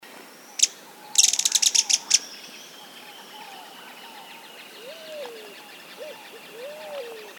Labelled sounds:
Minas Gerais Tyrannulet (Phylloscartes roquettei)
- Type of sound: song?
- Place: Corrego dos Ovos, 16 km ESE of Pirapora, MG, Brazil
- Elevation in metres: 500
- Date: 2009-08-14 06:54
- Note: Photo of the same bird: